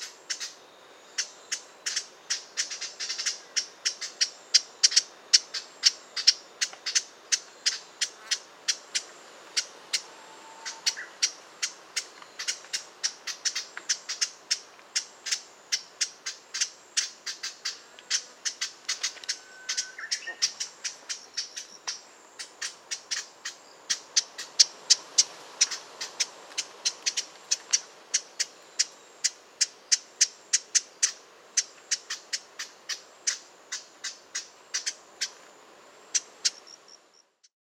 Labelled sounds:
Japanese Bush Warbler (Horornis diphone)
- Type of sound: call